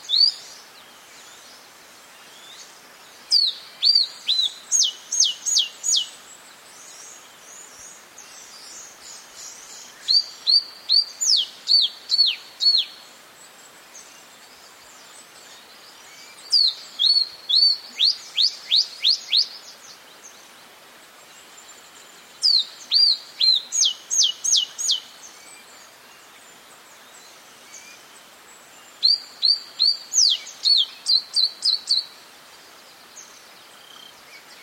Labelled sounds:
White-rimmed Brushfinch (Atlapetes leucopis)